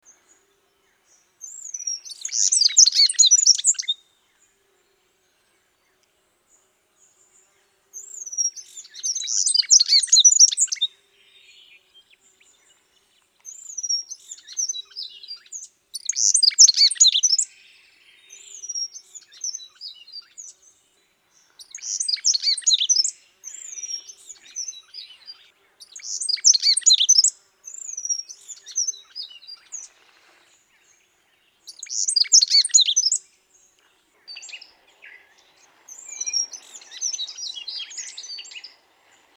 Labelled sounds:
Rufous-browed Wren (Troglodytes rufociliatus)
- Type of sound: song
- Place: Tzontehuitz, Chiapas, Mexico
- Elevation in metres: 2700
- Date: 2015-04-02 06:30
- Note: natural vocalization; songs from one of a pair moving low on a steep, fern-covered slope with some scrub, surrounded by humid pine-oak forest